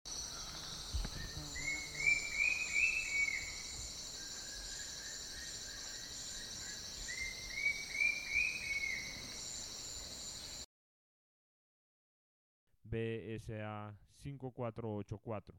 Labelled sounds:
Citron-bellied Attila (Attila citriniventris)
- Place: PNN Chiribiquete, cunaré- Amú, Colombia
- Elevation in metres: 350
- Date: 2001-01-02